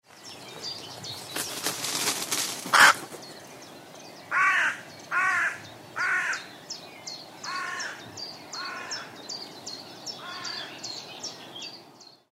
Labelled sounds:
Carrion Crow (Corvus corone)
- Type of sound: alarm call
- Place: Netherlands Hoofdader k2, Meijendel, Wassenaar, ZH, Netherlands
- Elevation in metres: 4
- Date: 2011-06-12 05:10